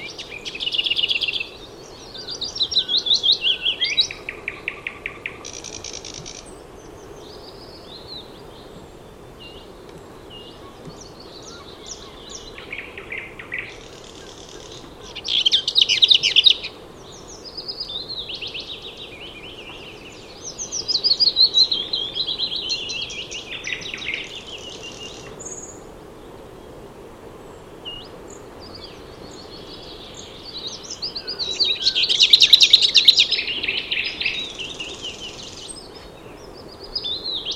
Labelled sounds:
Lesser Whitethroat (Curruca curruca)
- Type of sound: song